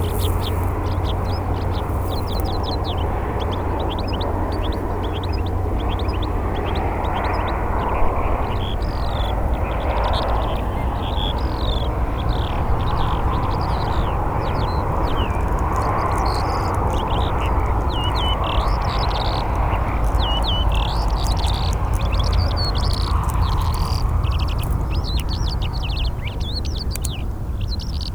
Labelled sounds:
Calandra Lark (Melanocorypha calandra)
- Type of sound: song